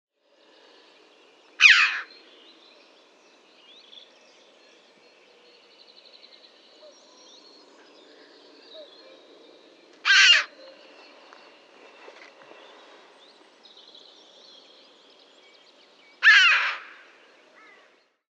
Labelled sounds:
Red-billed Chough (Pyrrhocorax pyrrhocorax)
- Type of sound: call
- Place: Le Dévoluy, Hautes-Alpes, Provence-Alpes-Côte d'Azur, France
- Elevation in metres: 1500
- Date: 2011-05-17